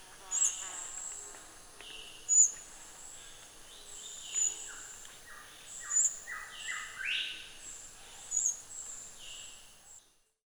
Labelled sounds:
Banggai Jungle Flycatcher (Cyornis pelingensis)
- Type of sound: call